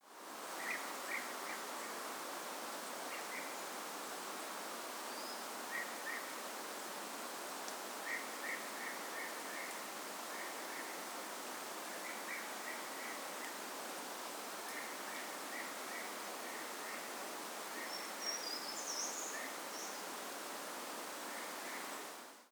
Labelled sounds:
European Bee-eater (Merops apiaster)
- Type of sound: flight call
- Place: Trizac, Cantal, Auvergne-Rhône-Alpes, France
- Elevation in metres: 1100
- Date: 2020-09-05 13:15
- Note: Migration. High-pass filtered (1250Hz, 6dB)